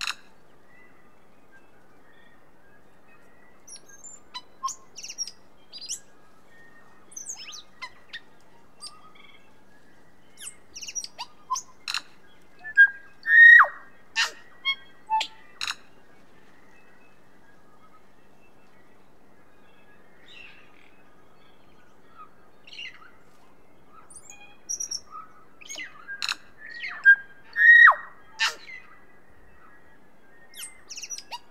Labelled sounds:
Tui (Prosthemadera novaeseelandiae)
- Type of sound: song